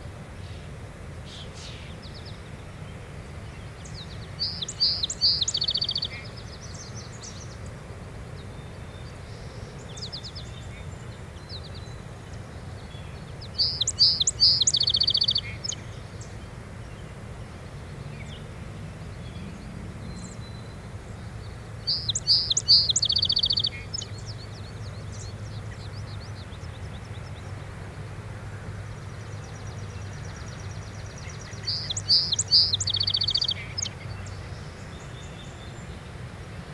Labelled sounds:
Song Sparrow (Melospiza melodia)
- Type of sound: song